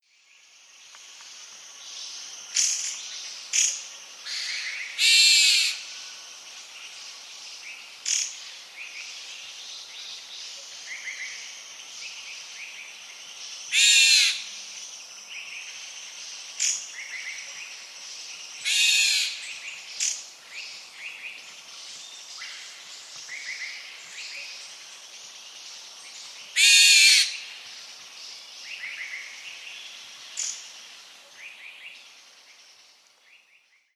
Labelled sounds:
Maroon Oriole (Oriolus traillii)
- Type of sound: call
- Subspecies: traillii
- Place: Laifengshan National Forest Park, China
- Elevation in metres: 1800
- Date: 2019-12-27 09:30